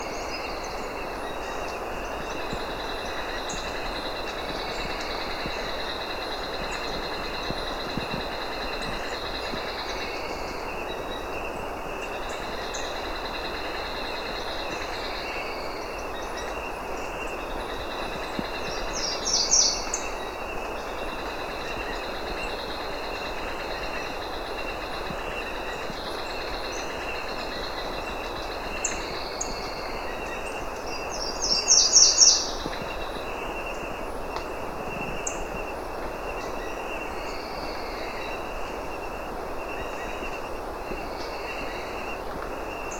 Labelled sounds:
Merida Tapaculo (Scytalopus meridanus)
- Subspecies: meridanus